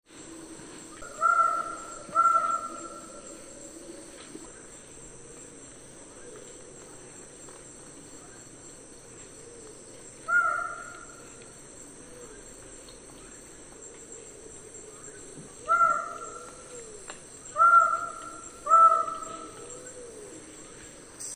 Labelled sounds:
Twelve-wired Bird-of-paradise (Seleucidis melanoleucus)
- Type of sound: call
- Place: Nimbokrang, Papua, New Guinea, Indonesia
- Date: 2009-07-13